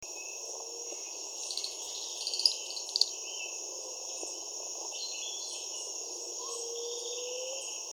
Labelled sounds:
Purple-breasted Cotinga (Cotinga cotinga)
- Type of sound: wing whir
- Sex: male
- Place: Parauapebas, Para, Brazil
- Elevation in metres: 440
- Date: 2012-04-08 10:00